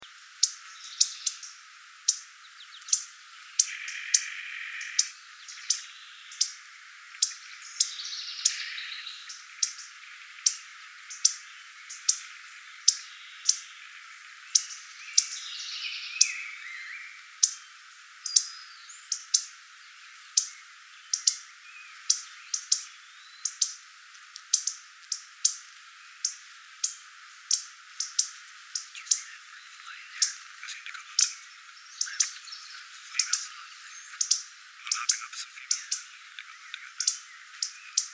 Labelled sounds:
Indigo Bunting (Passerina cyanea)
- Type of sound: call
- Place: Newton Hills SP, Lincoln Co., South Dakota, United States
- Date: 2007-06-10 10:20